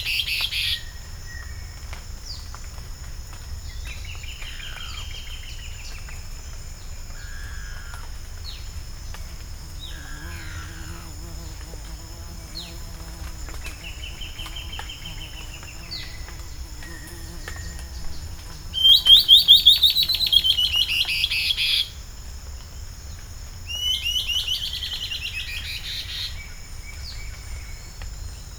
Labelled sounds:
Bicolored Antbird (Gymnopithys bicolor)
- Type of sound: song